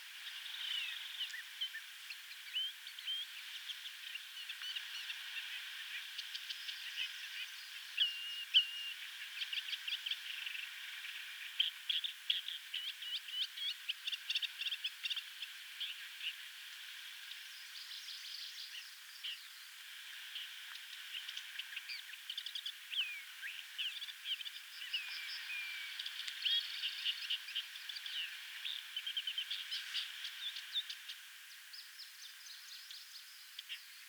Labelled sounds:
Brown Shrike (Lanius cristatus)
- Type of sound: song
- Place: Baikal Ringing Station, Tankhoy, Irkutsk, Russian Federation
- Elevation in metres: 440
- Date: 2018-06-04 06:01